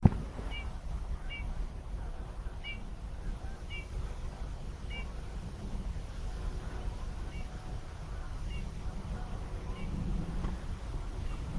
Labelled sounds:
Eurasian Bullfinch (Pyrrhula pyrrhula)
- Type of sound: call
- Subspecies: pyrrhula
- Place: Haßberge (near Haßfurt), Unterfranken, Bayern, Germany
- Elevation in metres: 220
- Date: 2016-01-02 13:30
- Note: single male always uttering the "trumpet-call"